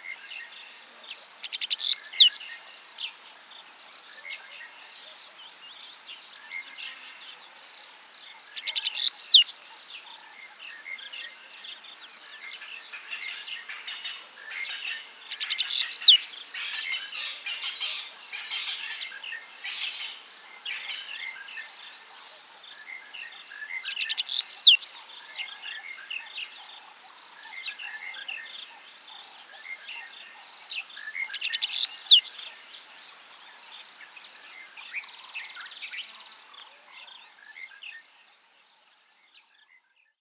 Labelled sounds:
Cinnamon-breasted Bunting (Emberiza tahapisi)
- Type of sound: song